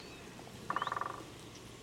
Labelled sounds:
Great Spotted Woodpecker (Dendrocopos major)
- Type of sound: drumming
- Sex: male
- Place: Bréhal, Manche, Normandie, France
- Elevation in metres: 0
- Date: 2022-04-13 15:30